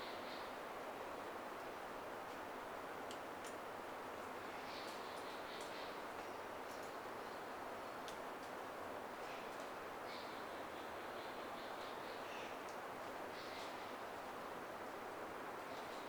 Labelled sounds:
Andean Cock-of-the-rock (Rupicola peruvianus)
- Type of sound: song